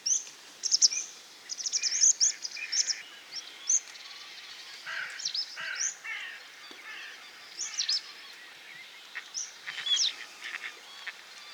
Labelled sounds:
Water Pipit (Anthus spinoletta)
- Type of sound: flight call
- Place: Saulgé, Vienne, Aquitaine-Limousin-Poitou-Charentes, France
- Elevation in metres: 130
- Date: 2021-01-17 09:00